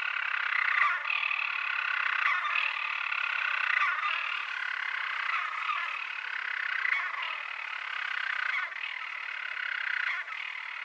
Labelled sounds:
European Storm Petrel (Hydrobates pelagicus)